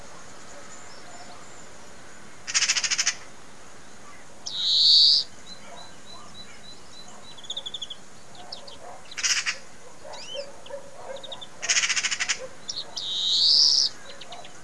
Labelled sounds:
Eurasian Magpie (Pica pica)
- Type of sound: call
- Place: Tacumshin Lake (East End), County Wexford, Ireland
- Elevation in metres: 0
- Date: 2022-03-20 18:30
- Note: Typical call